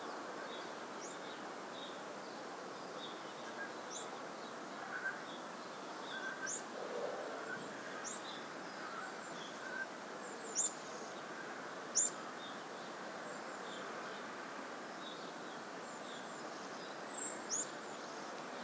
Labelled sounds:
European Rock Pipit (Anthus petrosus)
- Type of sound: call, flight call
- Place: Knott End-on-Sea, Fylde, Lancashire, England, United Kingdom
- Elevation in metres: 0
- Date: 2018-02-21 07:52